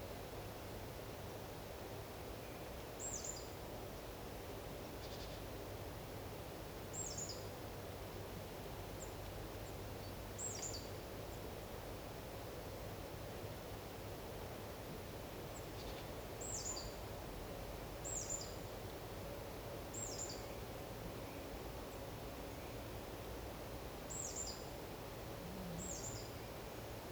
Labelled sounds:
Great Tit (Parus major)
- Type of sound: call